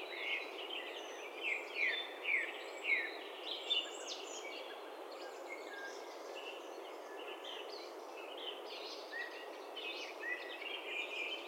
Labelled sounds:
Song Thrush (Turdus philomelos)
- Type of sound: song